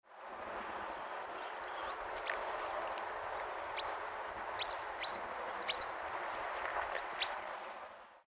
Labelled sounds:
Western Yellow Wagtail (Motacilla flava)
- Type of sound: flight call
- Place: Mandria, Paphos, Cyprus
- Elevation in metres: 10
- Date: 2019-10-29 07:20